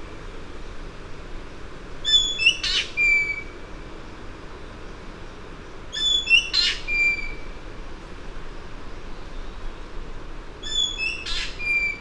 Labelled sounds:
Indochinese Green Magpie (Cissa hypoleuca)
- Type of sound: song